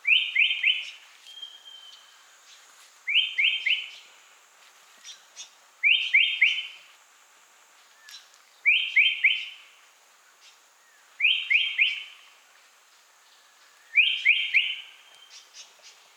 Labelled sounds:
Dusky Long-tailed Cuckoo (Cercococcyx mechowi)